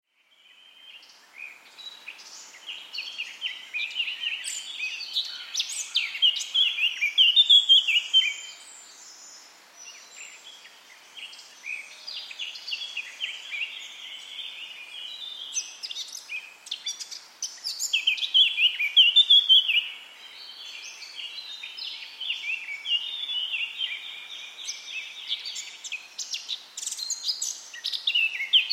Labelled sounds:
Eurasian Blackcap (Sylvia atricapilla)
- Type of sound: duet, song
- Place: Piñeiral do faro, Illa de Arousa, Galicia, Spain
- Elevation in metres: 10
- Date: 2021-07-24 11:00
- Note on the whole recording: Two males practicing his favorite verses